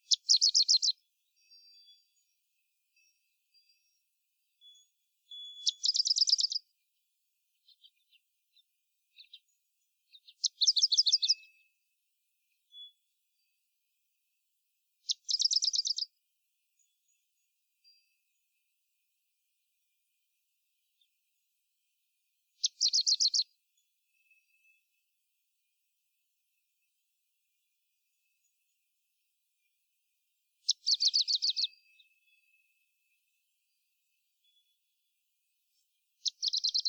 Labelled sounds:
Tickell's Leaf Warbler (Phylloscopus affinis)
- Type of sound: song